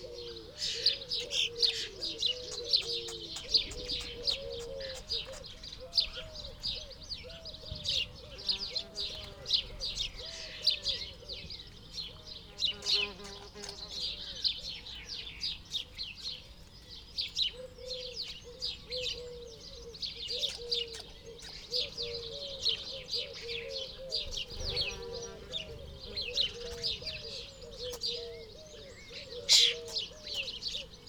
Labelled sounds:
Common Starling (Sturnus vulgaris)